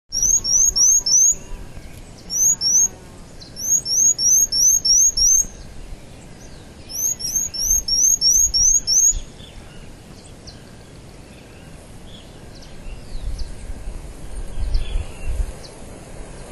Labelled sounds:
Fawn-breasted Tanager (Pipraeidea melanonota)
- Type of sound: song
- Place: Alrededores Paso Centurión, Cerro Largo, Uruguay
- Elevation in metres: 70
- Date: 2015-10-31 10:30